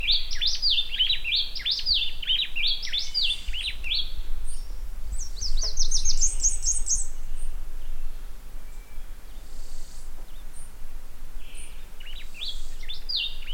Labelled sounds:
Grey-breasted Wood Wren (Henicorhina leucophrys)
- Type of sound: song
- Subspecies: mexicana
- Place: Santa María Jaltianguis, Santa María Jaltianguis, Oaxaca, Mexico
- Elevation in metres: 2500
- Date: 2007-05-30 08:30